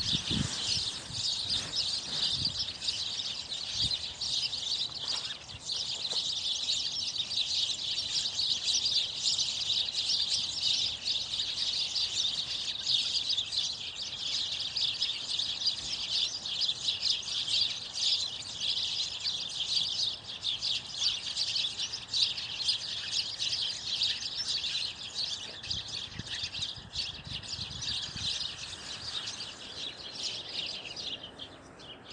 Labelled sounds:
House Sparrow (Passer domesticus)
- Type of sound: song